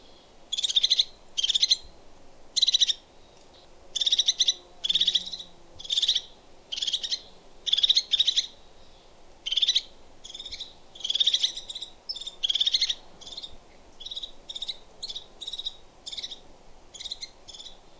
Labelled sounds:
European Crested Tit (Lophophanes cristatus)
- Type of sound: call
- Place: Kåddis, Umeå, Västerbottens län, Sweden
- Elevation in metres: 60
- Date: 2017-08-03 07:00
- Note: Overflying Raven being attacked by Eurasian hobby